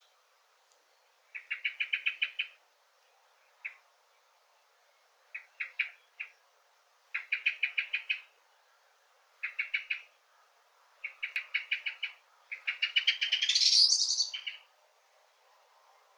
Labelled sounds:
Common Blackbird (Turdus merula)
- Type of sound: alarm call
- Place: Maarssen, Maarssen, Utrecht, Netherlands
- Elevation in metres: 0
- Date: 2017-06-18 22:38